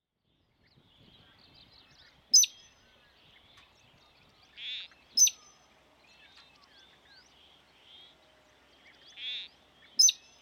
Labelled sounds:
Buff-banded Rail (Hypotaenidia philippensis)
- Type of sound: call
- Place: Leeton, New South Wales, Australia
- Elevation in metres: 140
- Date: 2013-10-09 07:00